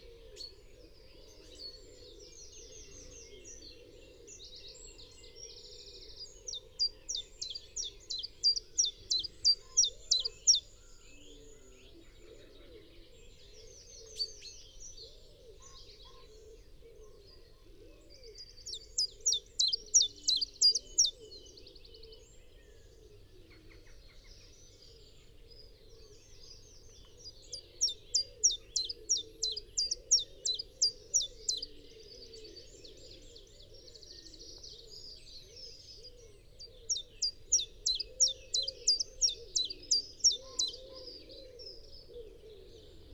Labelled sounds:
Common Chiffchaff (Phylloscopus collybita)
- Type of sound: song